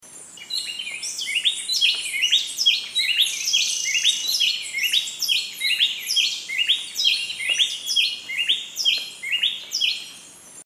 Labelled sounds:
Grey-breasted Wood Wren (Henicorhina leucophrys)
- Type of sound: song
- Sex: female, male
- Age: adult
- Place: Mindo, Pichincha, Ecuador
- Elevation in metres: 2050
- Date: 2020-02-20 07:30